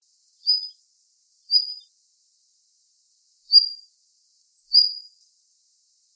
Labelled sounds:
Red-flanked Bluetail (Tarsiger cyanurus)
- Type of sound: alarm call, call
- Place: Pyhä-Häkki NP, Saarijärvi, Central Finland, Finland
- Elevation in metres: 170
- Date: 2012-06-20 07:00